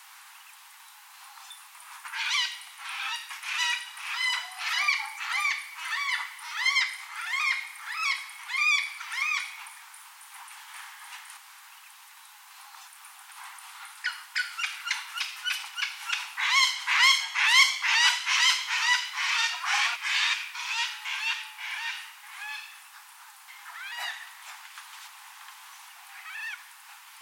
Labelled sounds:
Greater Vasa Parrot (Coracopsis vasa)
- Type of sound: call
- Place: Antsalova, Mahajanga, Madagascar
- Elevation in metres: 100
- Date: 2015-11-18 08:30